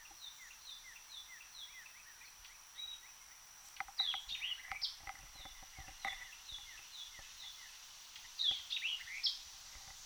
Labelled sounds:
White-eyed Vireo (Vireo griseus)
- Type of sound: song